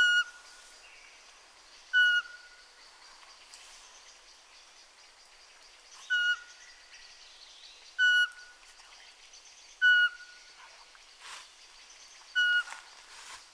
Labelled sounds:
Eurasian Pygmy Owl (Glaucidium passerinum)
- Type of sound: song